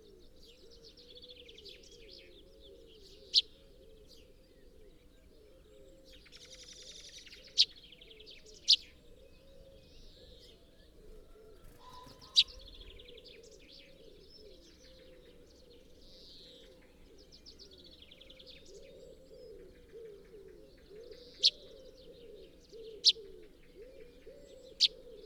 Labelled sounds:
Eurasian Tree Sparrow (Passer montanus)
- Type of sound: call